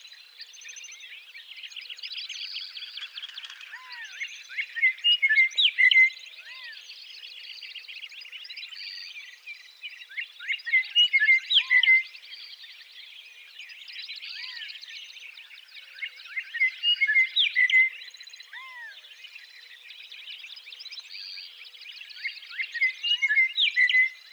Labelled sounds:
Scott's Oriole (Icterus parisorum)
- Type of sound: dawn song